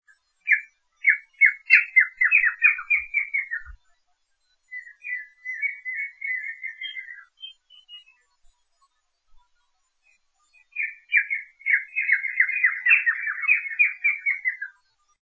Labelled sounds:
White-lined Antbird (Myrmoborus lophotes)
- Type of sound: song
- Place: Camp Site Sepriato2, Cusco, coordinates-11.49, -72.47, Peru
- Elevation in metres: 400
- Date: 2007-07-23 08:00
- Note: Duets of two territorial pairs